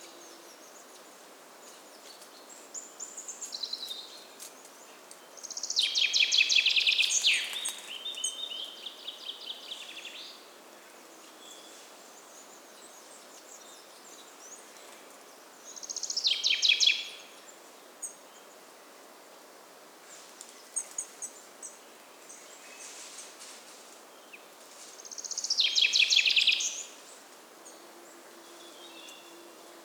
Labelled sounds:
Common Chaffinch (Fringilla coelebs)
- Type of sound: song